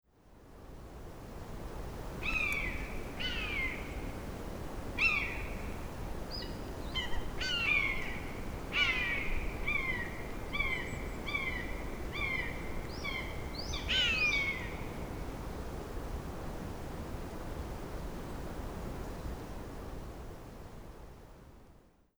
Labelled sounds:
Common Buzzard (Buteo buteo)
- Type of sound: call
- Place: Naturpark Stromberg-Heuchelberg, Baden-Württemberg, Germany
- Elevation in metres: 320
- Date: 2016-03-06
- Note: Deciduous forest, early afternoon